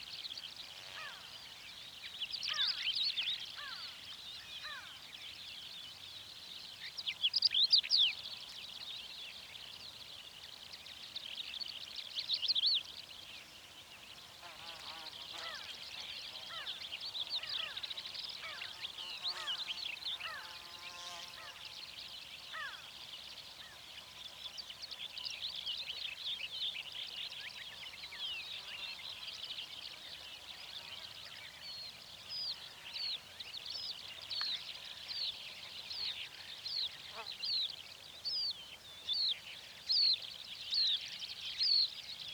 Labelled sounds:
Pin-tailed Sandgrouse (Pterocles alchata)
- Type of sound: flight call